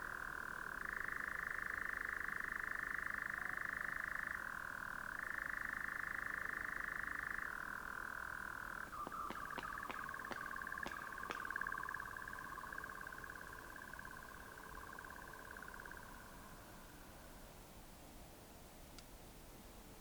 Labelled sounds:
European Nightjar (Caprimulgus europaeus)